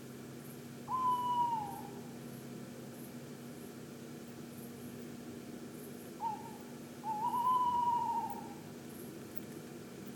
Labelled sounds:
Tawny Owl (Strix aluco)
- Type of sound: song